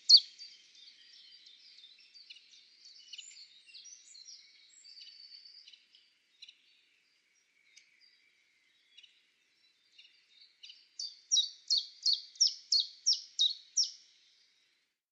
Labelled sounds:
Common Chiffchaff (Phylloscopus collybita)
- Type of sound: song